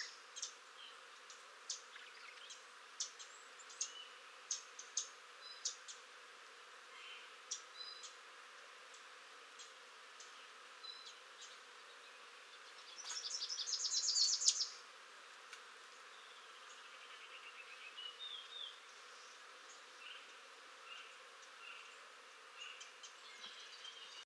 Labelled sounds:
Rufous-capped Warbler (Basileuterus rufifrons)
- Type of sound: song